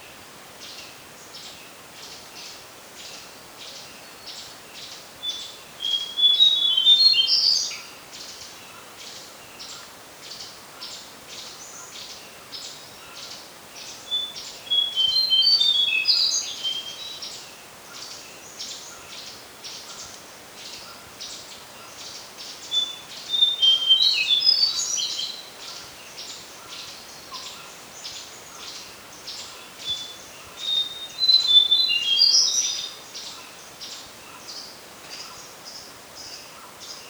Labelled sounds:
Lesser Shortwing (Brachypteryx leucophris)
- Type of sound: song